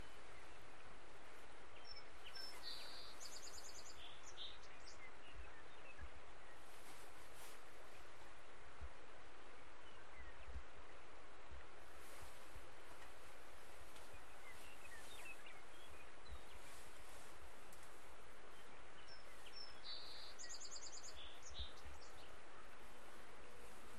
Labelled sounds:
Song Sparrow (Melospiza melodia)
- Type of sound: song
- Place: Waunita Lek, Gunnison County, Colorado, United States
- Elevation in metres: 2500
- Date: 2016-04-08 06:30
- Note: Sparrow was singing on top of a willow along a ribbon stream about 50 feet away. It would sing from a variety of perches about 30 yards apart